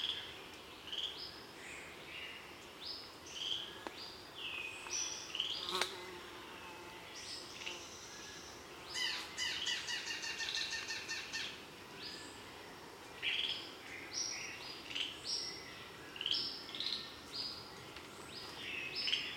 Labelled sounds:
Grey-hooded Flycatcher (Mionectes rufiventris)